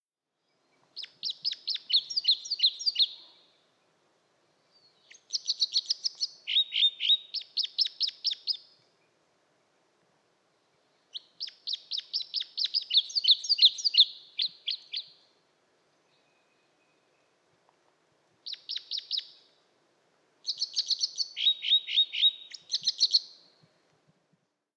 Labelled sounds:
Red Crossbill (Loxia curvirostra)
- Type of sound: song
- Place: Stor-Bränntjärnmyran, Vindeln Municipality, Västerbottens län, Sweden
- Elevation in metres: 220
- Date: 2021-08-16 09:00